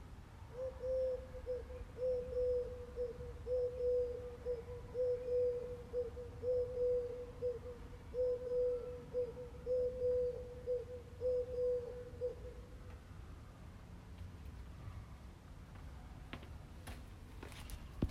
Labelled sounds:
Eurasian Collared Dove (Streptopelia decaocto)
- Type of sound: call
- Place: Breda, Breda, Noord-Brabant, Netherlands
- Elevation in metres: 1
- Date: 2022-07-04 10:07